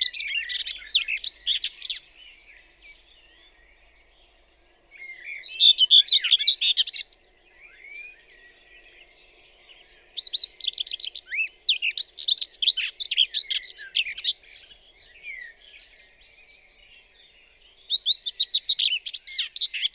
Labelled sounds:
Common Whitethroat (Curruca communis)